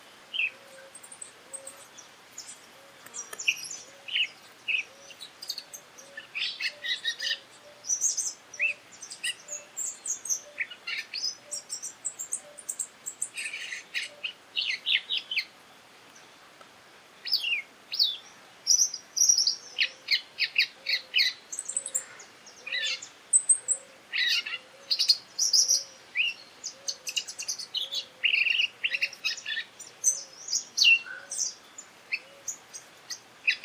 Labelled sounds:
Violaceous Euphonia (Euphonia violacea)
- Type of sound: song
- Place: Reserva do Setor Sítio de Recreio Caraíbas-Goiânia, Goiás, Brazil
- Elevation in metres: 750
- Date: 2022-03-07 12:29